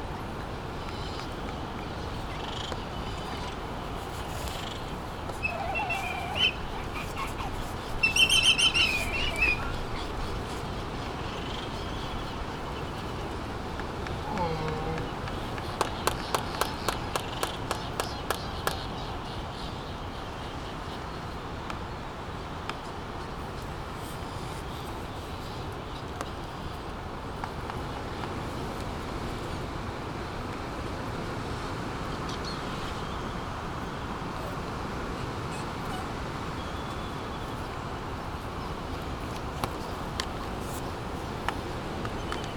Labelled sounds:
Laysan Albatross (Phoebastria immutabilis)
- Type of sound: display